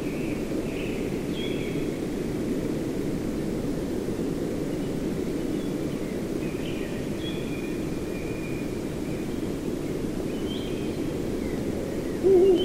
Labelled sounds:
Ural Owl (Strix uralensis)